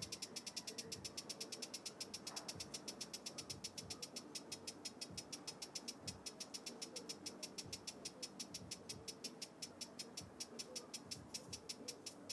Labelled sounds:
Broad-billed Hummingbird (Cynanthus latirostris)
- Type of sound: call